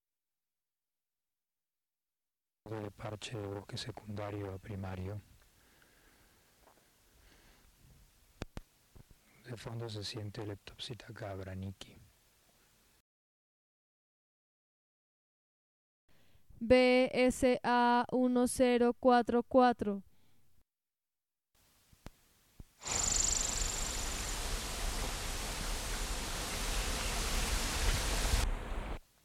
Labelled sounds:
White-sided Flowerpiercer (Diglossa albilatera)
- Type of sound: song